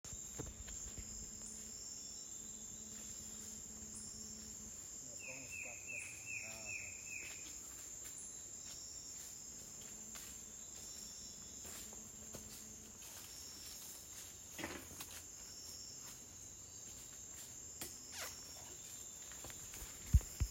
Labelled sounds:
Black-headed Antbird (Percnostola rufifrons)
- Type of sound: song
- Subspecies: rufifrons
- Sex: male
- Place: Pikienkondre, Tapanahoni, Sipaliwini, Suriname
- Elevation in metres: 90
- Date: 2021-08-25 08:30
- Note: I am thinking about a species of antbird, but i could be wrong? Thanks for helping!